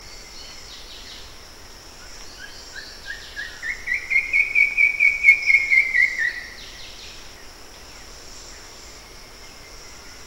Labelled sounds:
Cocoa Woodcreeper (Xiphorhynchus susurrans)
- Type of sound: song
- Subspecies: nana
- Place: Canoabo area, Carabobo 200 -, Venezuela
- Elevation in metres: 300
- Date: 2003-07-25 17:45